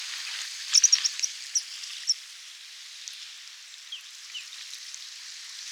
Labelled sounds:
White-rumped Sandpiper (Calidris fuscicollis)
- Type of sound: flight call
- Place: Île-de-Sein, Finistère, Bretagne, France
- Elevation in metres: 0
- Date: 2019-10-12 09:00